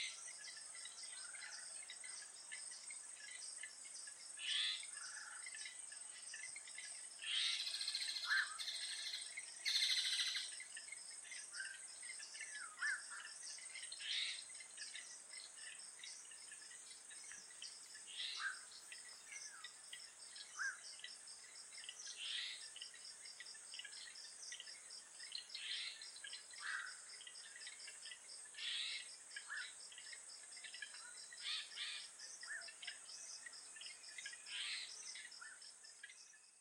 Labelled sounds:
Rufous-tailed Palm Thrush (Cichladusa ruficauda)